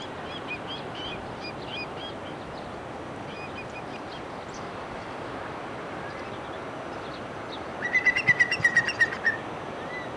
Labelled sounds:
Eurasian Whimbrel (Numenius phaeopus)